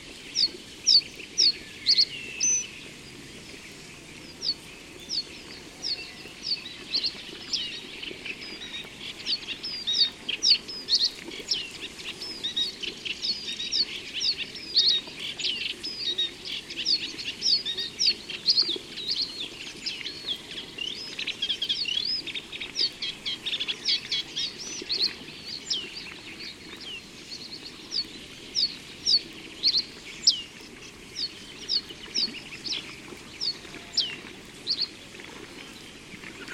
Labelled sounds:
Common Reed Bunting (Emberiza schoeniclus)
- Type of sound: song